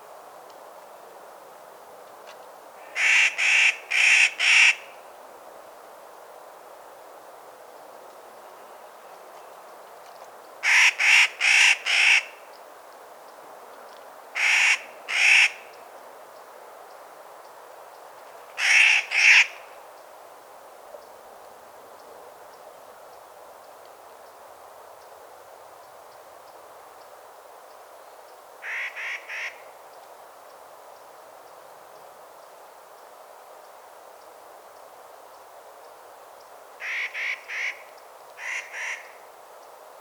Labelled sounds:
Clark's Nutcracker (Nucifraga columbiana)
- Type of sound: call